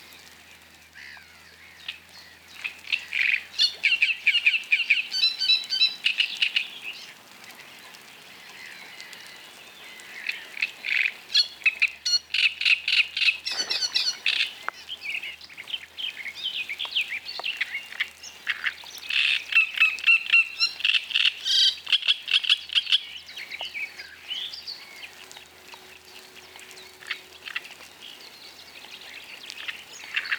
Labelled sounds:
Great Reed Warbler (Acrocephalus arundinaceus)
- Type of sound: song
- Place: Gemeinde Hard (near Hard), Bregenz, Vorarlberg, Austria
- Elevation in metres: 400
- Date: 2021-05-12 12:30